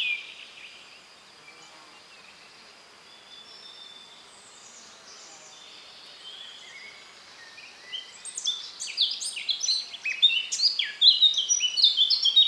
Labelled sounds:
Eurasian Blackcap (Sylvia atricapilla)
- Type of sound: song